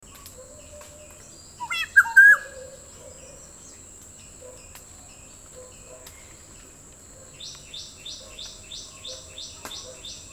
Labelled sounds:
Black-hooded Oriole (Oriolus xanthornus)
- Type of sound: call, song
- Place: Aldona, North Goa, Goa, India
- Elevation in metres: 07
- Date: 2013-07-18 10:46